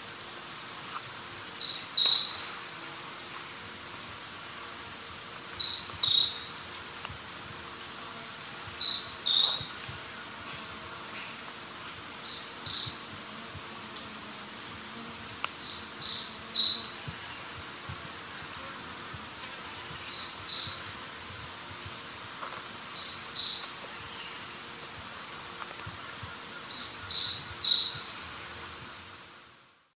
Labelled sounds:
Short-tailed Pygmy Tyrant (Myiornis ecaudatus)